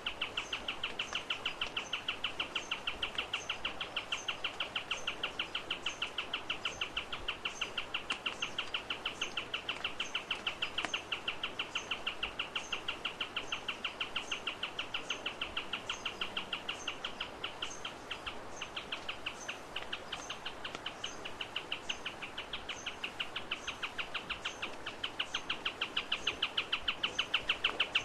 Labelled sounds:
White-crowned Tapaculo (Scytalopus atratus)
- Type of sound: song